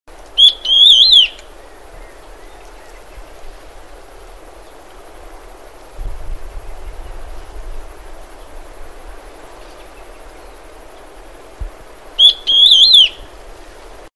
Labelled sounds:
Stripe-backed Antbird (Myrmorchilus strigilatus)
- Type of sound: song?
- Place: Laguna Capitan, Cuenca Upper Yacare Sur, Dpto Presidente Hayes, Paraguay
- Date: 2007-10-07